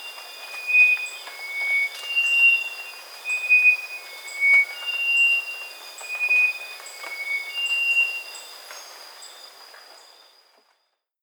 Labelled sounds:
Chestnut-breasted Wren (Cyphorhinus thoracicus)
- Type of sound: song